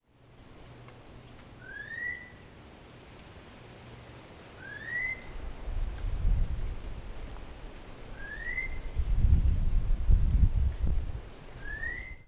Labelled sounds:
Ruddy-capped Nightingale-Thrush (Catharus frantzii)
- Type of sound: call
- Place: Volcan Poas NP, Costa Rica
- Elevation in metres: 2300
- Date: 2015-07-09 08:00
- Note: Calling from roadside just outside Volcan Poas gates